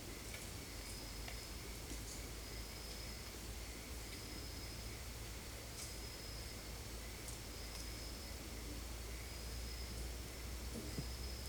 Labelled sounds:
Black-banded Owl (Strix huhula)